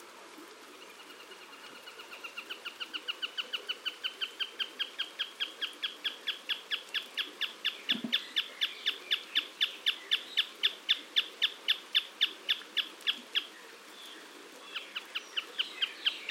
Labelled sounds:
Diamantina Tapaculo (Scytalopus diamantinensis)
- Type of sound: song
- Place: Parque Municipal de Mucugê, Mucugê, Bahia., Brazil
- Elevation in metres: 900
- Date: 2017-03-29 06:30